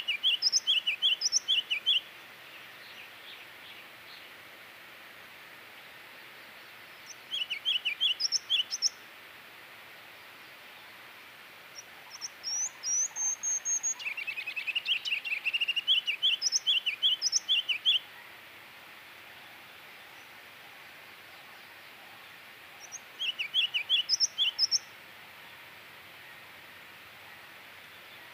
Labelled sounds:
Ruby-crowned Kinglet (Corthylio calendula)
- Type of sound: song